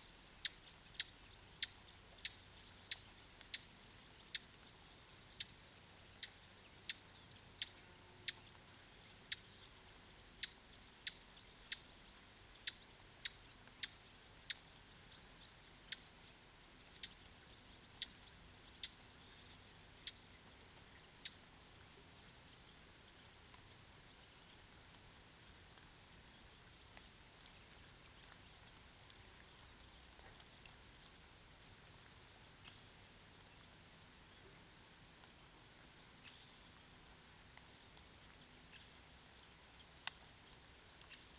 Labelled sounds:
Lesser Whitethroat (Curruca curruca)
- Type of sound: call